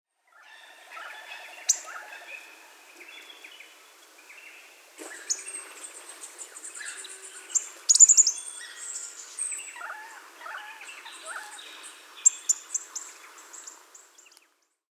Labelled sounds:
Buff-rumped Thornbill (Acanthiza reguloides)
- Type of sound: call
- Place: Dunn's Swamp, Wollemi National Park, New South Wales, Australia
- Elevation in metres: 650
- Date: 2020-06-30 08:00